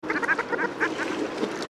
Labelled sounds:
Long-tailed Duck (Clangula hyemalis)
- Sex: female
- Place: Zatoka Gdańska, Poland
- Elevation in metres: 0
- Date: 2020-01-26 13:00